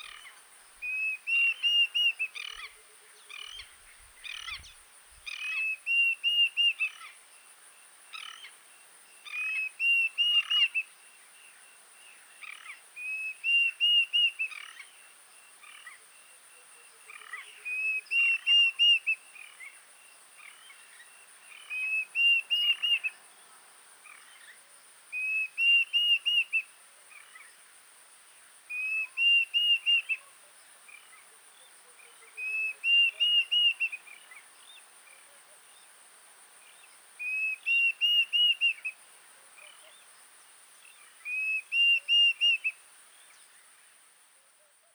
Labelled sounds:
Diederik Cuckoo (Chrysococcyx caprius)
- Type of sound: song